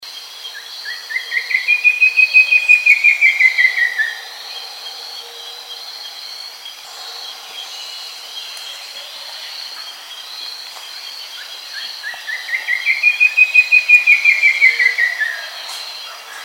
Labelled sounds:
Cocoa Woodcreeper (Xiphorhynchus susurrans)
- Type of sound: song
- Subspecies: jardinei
- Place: PN Cueva de los Guacharos, Monagas, Venezuela
- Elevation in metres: 1500
- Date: 2002-05-03 16:30